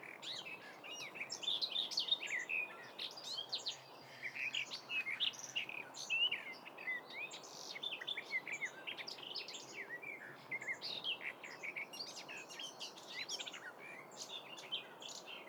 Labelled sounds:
Garden Warbler (Sylvia borin)
- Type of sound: song
- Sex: male
- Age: adult
- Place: Brumunddal, Langodden, Furnesfjorden, Norway
- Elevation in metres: 120
- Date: 2023-07-21 10:46